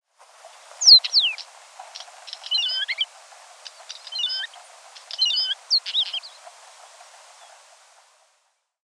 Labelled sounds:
Northern Wheatear (Oenanthe oenanthe)
- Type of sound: song
- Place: Flatruet, Härjedalen, Jämtlands län, Sweden
- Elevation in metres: 950
- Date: 2022-06-01 20:30